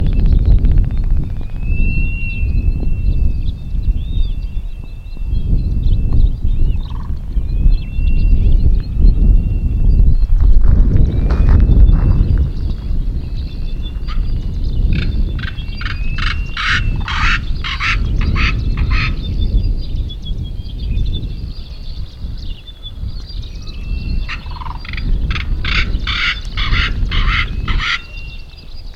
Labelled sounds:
Northern Black Korhaan (Afrotis afraoides)
- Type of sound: call, flight call
- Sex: male, uncertain
- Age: adult
- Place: Westend, near Jagersfontein rd, Free State, South Africa
- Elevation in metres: 1400
- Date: 2021-12-12 07:30